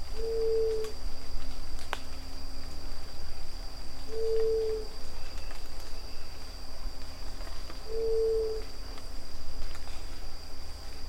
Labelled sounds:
Grey-fronted Dove (Leptotila rufaxilla)
- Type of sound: song